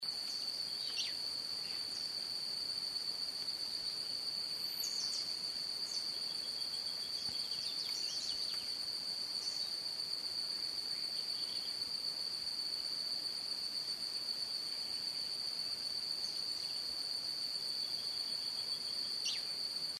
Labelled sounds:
Darwin's Flycatcher (Pyrocephalus nanus)
- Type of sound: call
- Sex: male
- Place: highlands of Santa Cruz, Galapagos, Ecuador
- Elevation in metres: 700
- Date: 2018-03-28 07:00
- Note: Editado por Cristian “el Pupis” Poveda